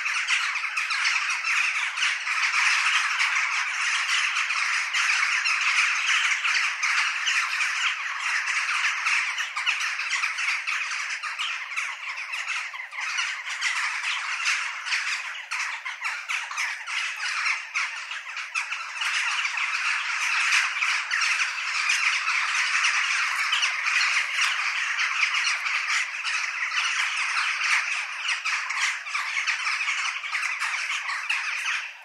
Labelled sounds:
Western Jackdaw (Coloeus monedula)
- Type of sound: call